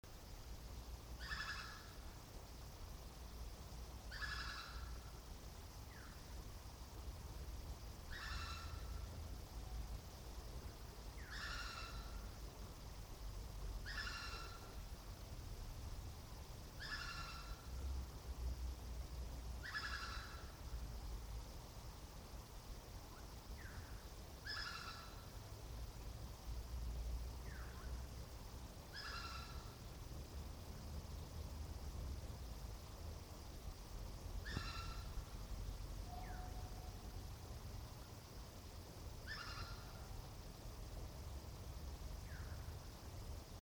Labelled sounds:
Great Slaty Woodpecker (Mulleripicus pulverulentus)
- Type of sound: call
- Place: Thakurdwara, Bardiya, Nepal
- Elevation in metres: 180
- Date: 2017-01-11 14:20